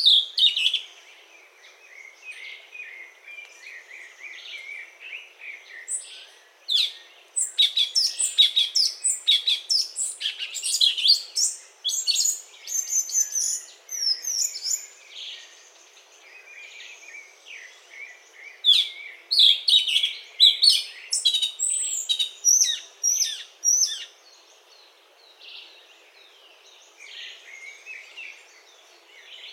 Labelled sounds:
Yellow-legged Thrush (Turdus flavipes)
- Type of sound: song